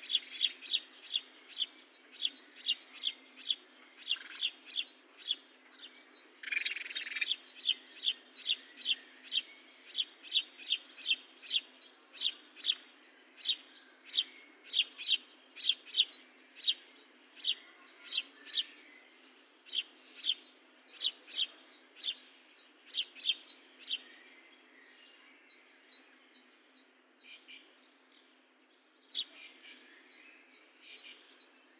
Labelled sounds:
House Sparrow (Passer domesticus)